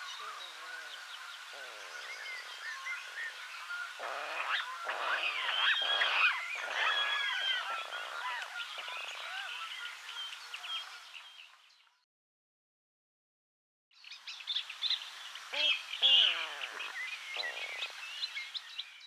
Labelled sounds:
Water Rail (Rallus aquaticus)
- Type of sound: call